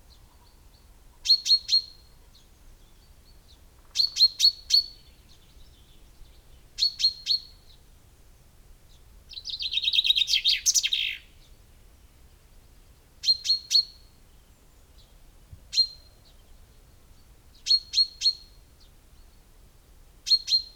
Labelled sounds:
Common Chaffinch (Fringilla coelebs)